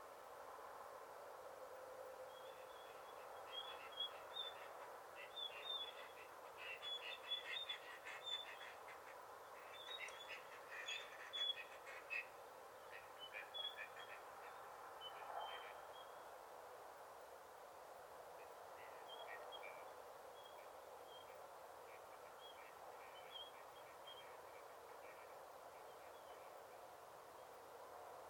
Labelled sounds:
Gadwall (Mareca strepera)
- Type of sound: flight call
- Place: Zwijndrecht, Prinsessenpark, Zuid-Holland, Netherlands
- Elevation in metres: 0
- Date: 2019-09-07 02:30
- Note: Group